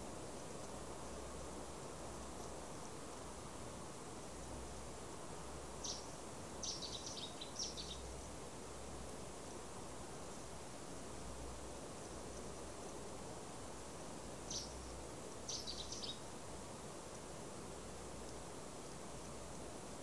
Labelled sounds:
Cetti's Warbler (Cettia cetti)
- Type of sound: song